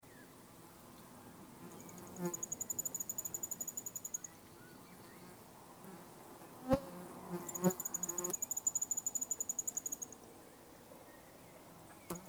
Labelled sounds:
Eurasian Wryneck (Jynx torquilla)
- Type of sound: call
- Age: juvenile
- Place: Neretas pagasts, Nereta Municipality, Latvia
- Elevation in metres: 100
- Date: 2016-06-28 21:52